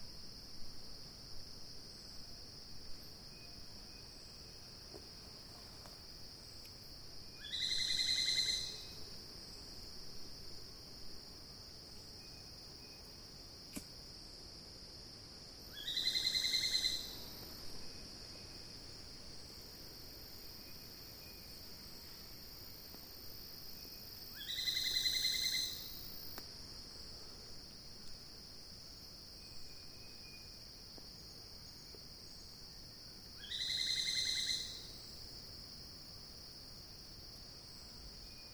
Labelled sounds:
Spangled Drongo (Dicrurus bracteatus)
- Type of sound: call